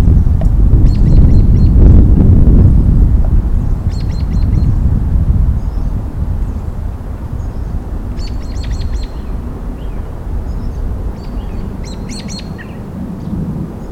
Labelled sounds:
American Robin (Turdus migratorius)
- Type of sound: call